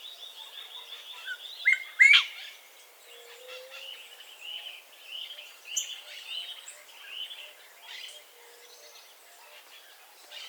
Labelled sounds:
Crested Bobwhite (Colinus cristatus)
- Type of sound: song
- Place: Mana Dulce, Cundinamarca, Colombia
- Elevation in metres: 380
- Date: 2020-05-24 06:30